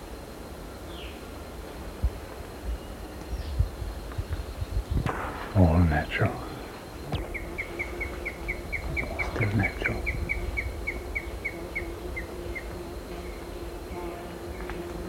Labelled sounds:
Tyrannine Woodcreeper (Dendrocincla tyrannina)
- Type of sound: song